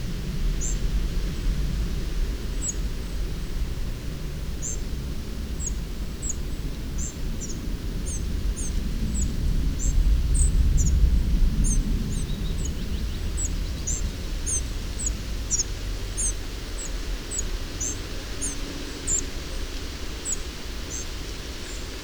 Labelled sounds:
Spotted Flycatcher (Muscicapa striata)
- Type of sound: song
- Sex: male
- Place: La Celle-les-Bordes, Yvelines, Île-de-France, France
- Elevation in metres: 170
- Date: 2011-05-15 16:00